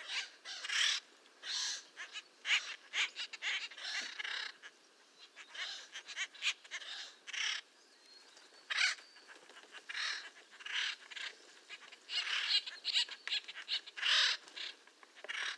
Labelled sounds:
Acorn Woodpecker (Melanerpes formicivorus)
- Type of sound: call